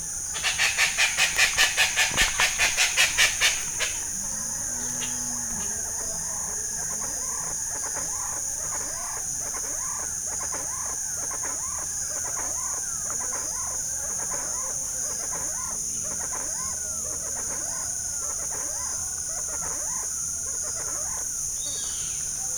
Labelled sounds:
Buff-browed Chachalaca (Ortalis superciliaris)
- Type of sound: call, song
- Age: adult
- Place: Estreito, Maranhão Fazenda Monte pio, Brazil
- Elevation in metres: 240
- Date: 2023-07-08 17:55
- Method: in the hand